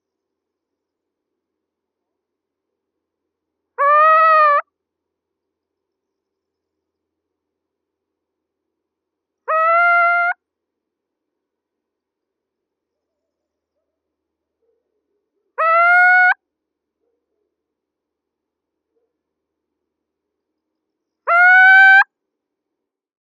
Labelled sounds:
Little Owl (Athene noctua)